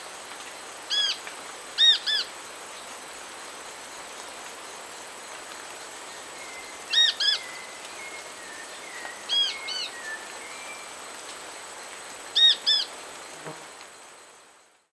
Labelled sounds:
Guianan Streaked Antwren (Myrmotherula surinamensis)